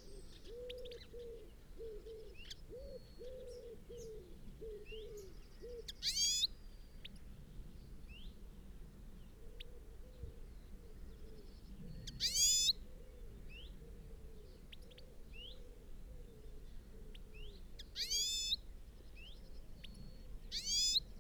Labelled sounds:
European Goldfinch (Carduelis carduelis)